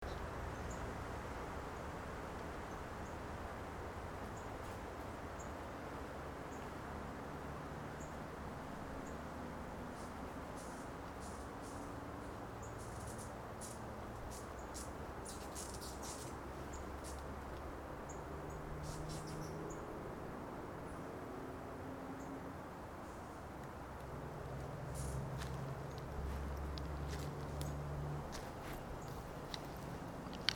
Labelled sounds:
Green-breasted Mountaingem (Lampornis sybillae)
- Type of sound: flight call
- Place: Reserva Biol. Cerro Uyuca, Francisco Morazán, Honduras
- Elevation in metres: 1800
- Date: 2016-12-28 11:00
- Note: Recording unmodified. Habitat was a cleared hiking trail in Pine-oak zone